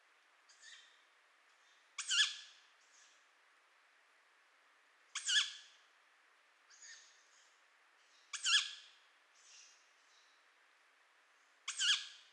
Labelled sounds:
Tawny Owl (Strix aluco)
- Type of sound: begging call